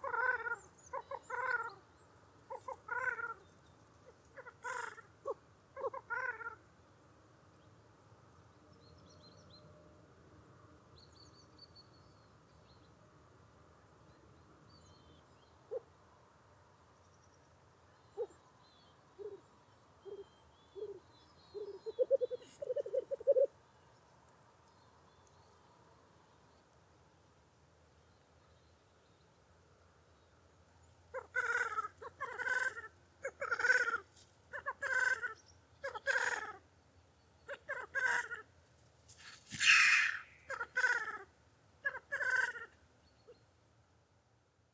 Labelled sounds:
Black Grouse (Lyrurus tetrix)
- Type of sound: song